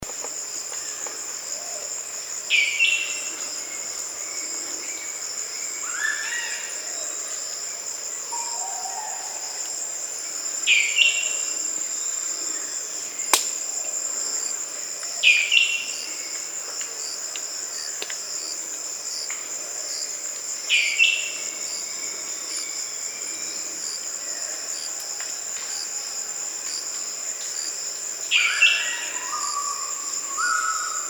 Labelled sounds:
Dwarf Tyrant-Manakin (Tyranneutes stolzmanni)
- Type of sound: song
- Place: Caxiuanã Scientific Station, Brazil
- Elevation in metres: 30
- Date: 2005-11-07 07:41